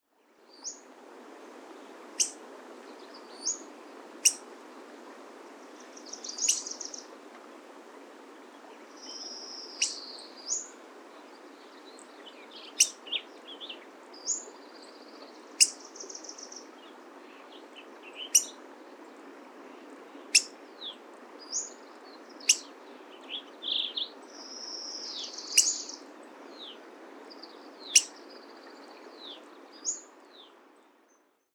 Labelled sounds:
Black-headed Grosbeak (Pheucticus melanocephalus)
- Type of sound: call
- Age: adult
- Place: Atascadero, Cerro Alto Campground, San Luis Obispo County, California, United States
- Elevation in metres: 300
- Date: 2020-04-25 10:22